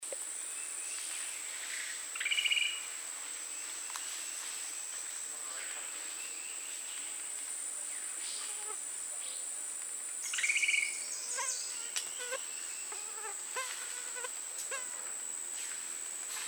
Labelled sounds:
Zimmer's Tody-Tyrant (Hemitriccus minimus)
- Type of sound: song
- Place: Allpahuayo-Mishana Reserve, Loreto, Peru
- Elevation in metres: 130
- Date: 2013-12-23 14:00
- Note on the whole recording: Response to playback from an unseen bird about 7-10m up in lower-stature varillal with boggy floor